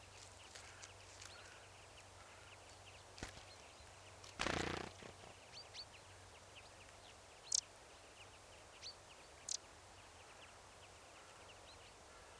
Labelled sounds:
Eurasian Wren (Troglodytes troglodytes)
- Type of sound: flight call, wing beats
- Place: Armorique Natural Regional Park (near Ouessant), Finistère, Bretagne, France
- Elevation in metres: 30
- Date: 2018-10-30 09:00